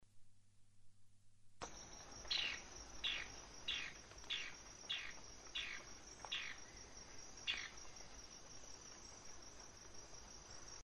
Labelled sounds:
Golden-winged Tody-Flycatcher (Poecilotriccus calopterus)
- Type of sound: song
- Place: Nuevo Salem, Amazonas, Peru
- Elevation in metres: 400
- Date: 2004-12-08 09:00